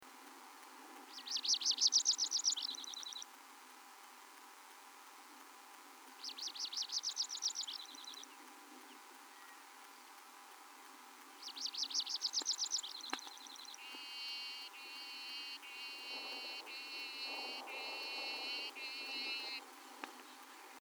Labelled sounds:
Ochre-breasted Pipit (Anthus nattereri)
- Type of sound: song
- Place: Andrelândia, Minas Gerais, Brazil
- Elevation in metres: 1180
- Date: 2013-10-11 07:01
- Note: Flight song